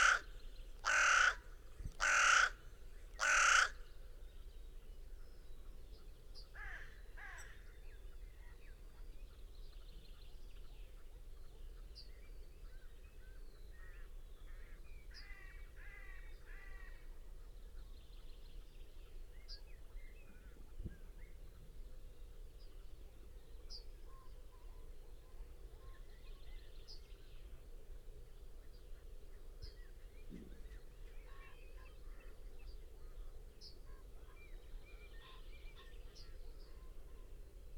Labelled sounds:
Carrion Crow (Corvus corone)
- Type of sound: call
- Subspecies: corone
- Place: Ryedale District (near Helperthorpe), North Yorkshire, England, United Kingdom
- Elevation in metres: 80
- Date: 2018-04-08 05:16